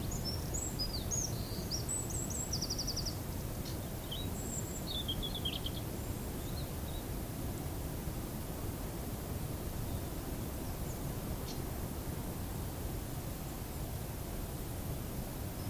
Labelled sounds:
Eurasian Reed Warbler (Acrocephalus scirpaceus)
- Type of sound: call